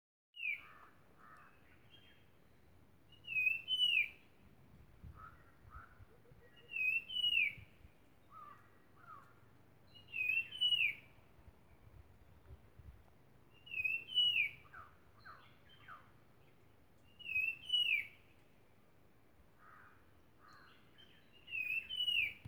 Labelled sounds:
Puff-throated Babbler (Pellorneum ruficeps)
- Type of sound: call
- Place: manipal, India
- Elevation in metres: 90
- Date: 2017-02-07 07:30